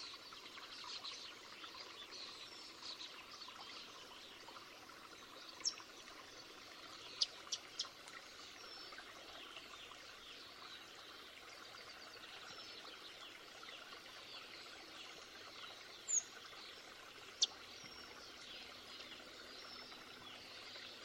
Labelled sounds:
Marsh Warbler (Acrocephalus palustris)
- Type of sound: Song